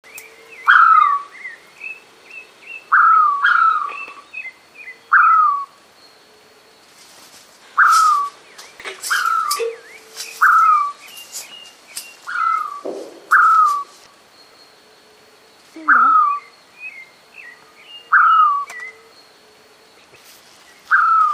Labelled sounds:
Ocellated Poorwill (Nyctiphrynus ocellatus)
- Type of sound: song
- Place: Silvânia, Goiás, Floresta Nacional de Silvânia., Brazil
- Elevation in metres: 950
- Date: 2018-07-24 6:11